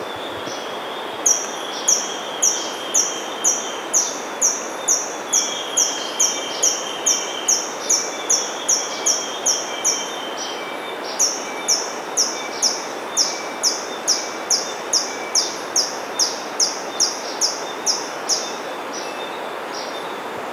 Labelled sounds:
Black-headed Tody-Flycatcher (Todirostrum nigriceps)
- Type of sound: call, song
- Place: Alajuela, Provincia de Alajuela, Costa Rica
- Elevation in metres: 950
- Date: 2024-02-10 07:00